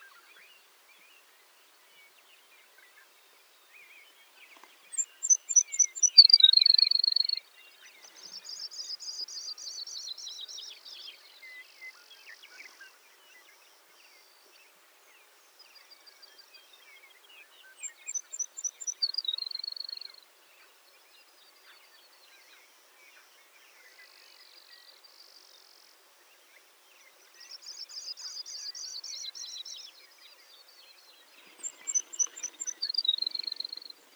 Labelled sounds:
Baird's Sparrow (Centronyx bairdii)
- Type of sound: song